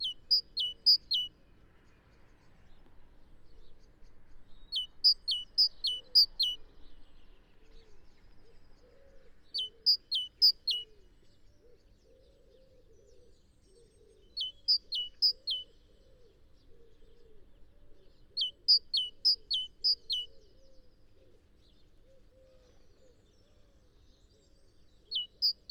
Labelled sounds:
Great Tit (Parus major)
- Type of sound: song
- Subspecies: newtoni
- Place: Ryedale District (near Helperthorpe), North Yorkshire, England, United Kingdom
- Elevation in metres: 80
- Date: 2018-03-20 05:16